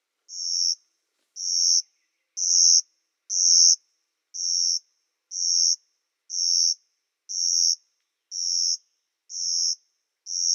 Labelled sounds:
Baikal Bush Warbler (Locustella davidi)
- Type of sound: song
- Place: Irkutsky District, Irkutskaya oblast, Russian Federation
- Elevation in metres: 550
- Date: 2019-06-17 21:00